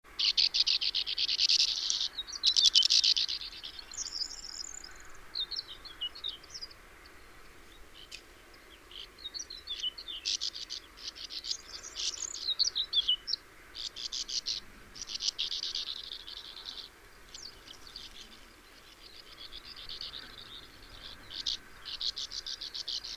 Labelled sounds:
Sand Martin (Riparia riparia)
- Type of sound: song
- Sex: male
- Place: Gmina Końskowola (near Nowy Pożóg), Puławy County, Lublin Voivodeship, Poland
- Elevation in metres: 170
- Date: 2014-06-28 12:00
- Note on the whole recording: Displaying bird in the flight